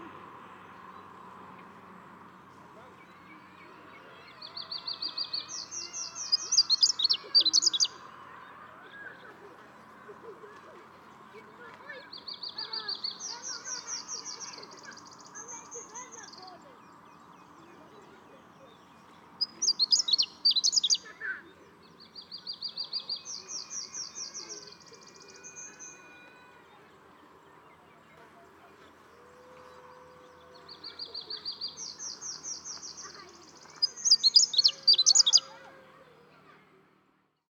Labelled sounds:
Souimanga Sunbird (Cinnyris sovimanga)
- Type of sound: song